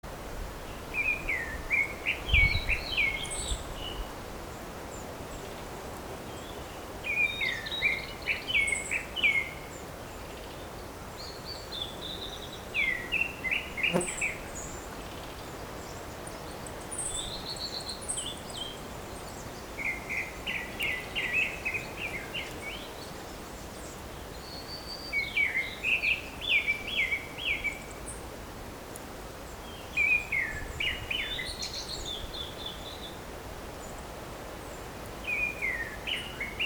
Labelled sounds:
Grey-backed Thrush (Turdus hortulorum)
- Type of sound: song
- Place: Khasanskiy rayon, Primorskiy kray, Russian Federation
- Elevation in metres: 130
- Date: 2016-05-18 10:00